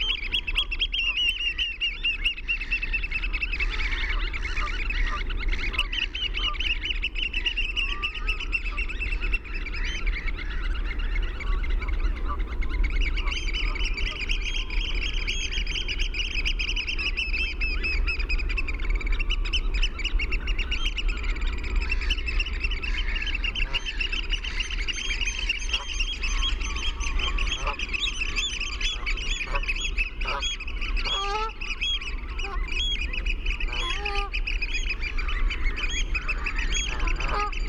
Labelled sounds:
Canada Goose (Branta canadensis)
- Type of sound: call